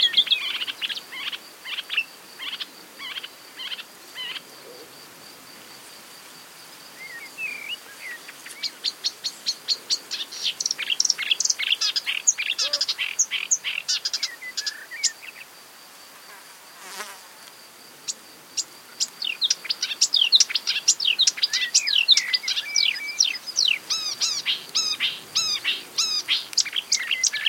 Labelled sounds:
Marsh Warbler (Acrocephalus palustris)
- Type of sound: song